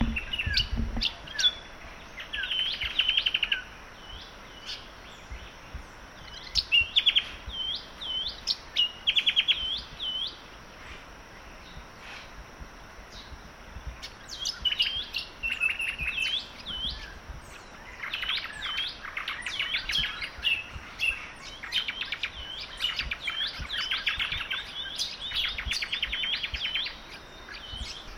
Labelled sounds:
Grey-eared Honeyeater (Lichmera incana)
- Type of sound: call, song
- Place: Sarraméa, Province Sud, France
- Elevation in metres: 280
- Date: 2015-02-27 06:30